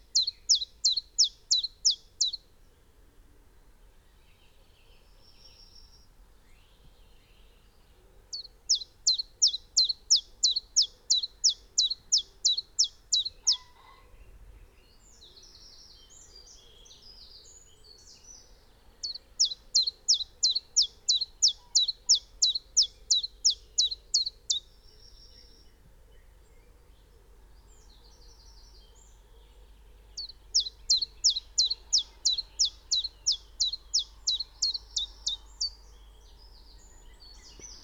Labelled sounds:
Common Chiffchaff (Phylloscopus collybita)
- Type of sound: song